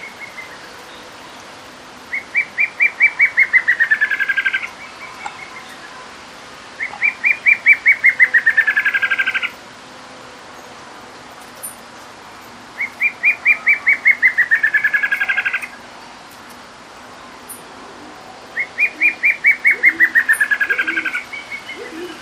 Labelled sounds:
Plain Antvireo (Dysithamnus mentalis)
- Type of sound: song